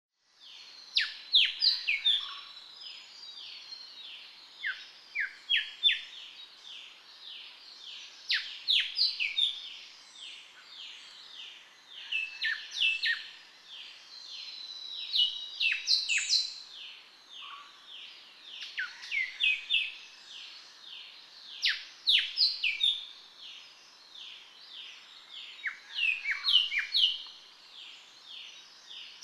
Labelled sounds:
Bornean Whistler (Pachycephala hypoxantha)
- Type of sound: song
- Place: Mount Kinabalu lower slopes, Sabah, Borneo, Malaysia
- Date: 2017-02-03 06:30